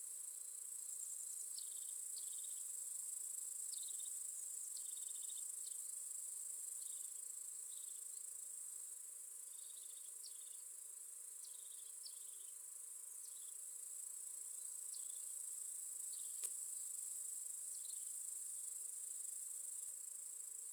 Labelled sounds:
European Crested Tit (Lophophanes cristatus)
- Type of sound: call
- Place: Bobingen / Schwettinger -in Bayern, Germany
- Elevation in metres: 516
- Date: 2018-07-18
- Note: at a little heath with trees and bushes ...recorded with a cheap chinese audio-spystick, that was fastened there, at a chain-link fence of a afforest area, ....20 cm above ground ... "...so at this place are quite loud to hear various grasshoppers : ...mainly e.g.: upland green grasshopper [Tettigonia cantans] -- & : meadow grasshopper [Pseudochorthippus parallelus, syn.: Chorthippus parallelus] .. -sound was trapped- .. for 3 days --Wednesday 18.-Saturday 21.07.2018 -- place: (( KUSApoleWOIDsanktuAT037 )) . -....(( SANKTU-Hege!! )) date/time now: > ... starts at Wednesday 18.07.2018 at 12 pm ...till later evening the analyze of these birds, so isn't shure...cause all NOT SEEN ! here: .... time: evening to night {?} background noise can be some times: traffic noise & plane & rodent & rattl of the fence . ... all birds of this timer-session ---heath 07.2018--- see here . ... hearing the sound: please use no headspeakers -- strong noise possible!! .... regulate carefully volume . .... ... plus my former recordings at this place - heath -are here